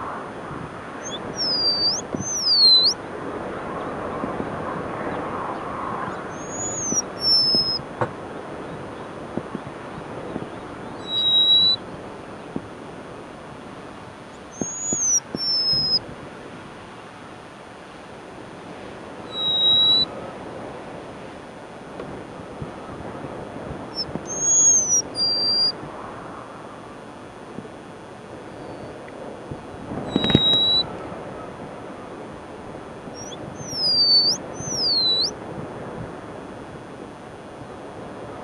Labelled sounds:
Short-clawed Lark (Certhilauda chuana)
- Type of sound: call